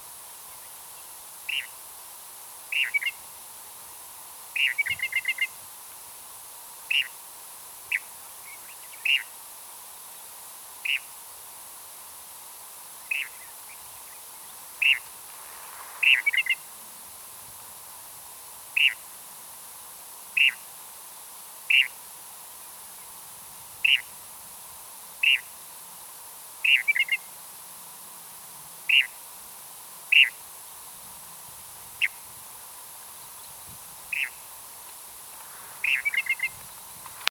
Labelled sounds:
Western Meadowlark (Sturnella neglecta)
- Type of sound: call